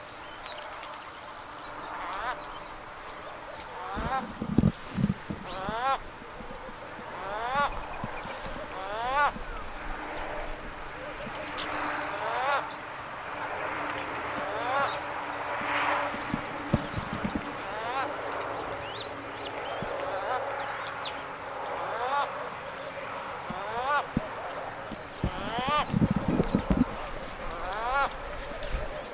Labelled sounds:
White-bellied Go-away-bird (Crinifer leucogaster)
- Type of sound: call
- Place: Abidjatta-Shalla National Park HQ area, Ethiopia
- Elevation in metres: 1600
- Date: 2019-10-27 11:30
- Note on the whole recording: Recorded with my ZOOM H5 Handy Recorder. High Pass Filter applied with Audacity The birds are in the tree and I thought it was 3 adults. One coming back with food and start feeding one of the birds and they are about the same size. Maybe a big juvenile?